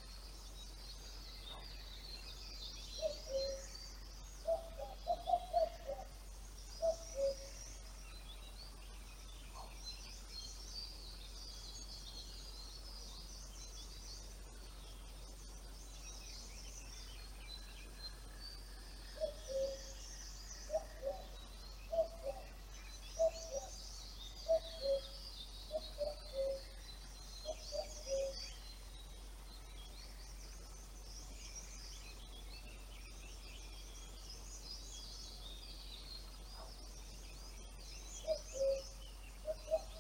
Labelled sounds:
Common Cuckoo (Cuculus canorus)